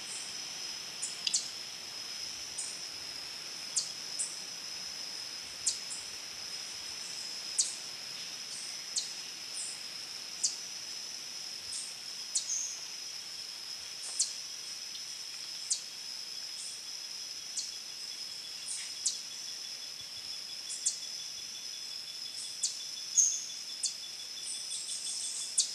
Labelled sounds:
Green Honeycreeper (Chlorophanes spiza)
- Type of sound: call